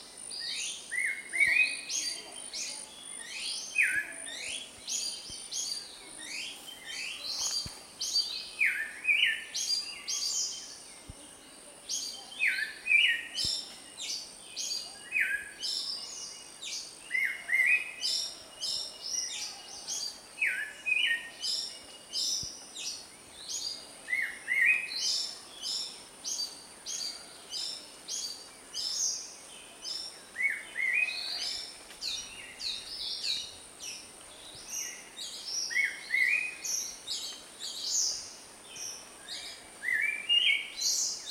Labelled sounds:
Sao Tome Thrush (Turdus olivaceofuscus)
- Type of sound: song